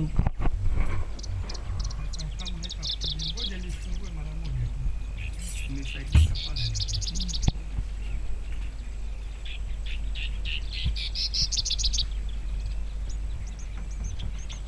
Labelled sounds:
Singing Bush Lark (Mirafra cantillans)
- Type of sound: song